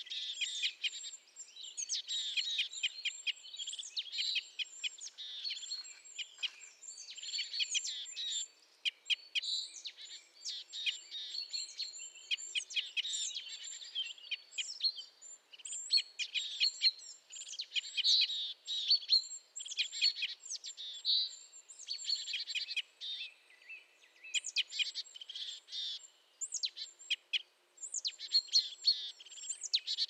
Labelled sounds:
Red Crossbill (Loxia curvirostra)